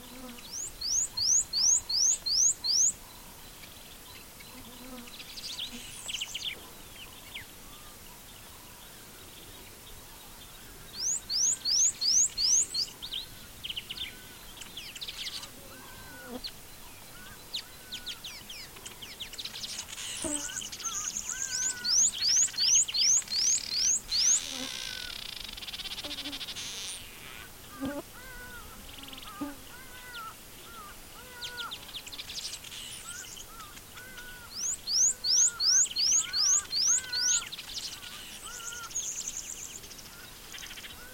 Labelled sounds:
Cape Penduline Tit (Anthoscopus minutus)
- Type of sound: call
- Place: Grahamstown, Western District, Eastern Cape, South Africa
- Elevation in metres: 600
- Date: 2015-09-06 16:00
- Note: Bird calling from a low bush in response to playback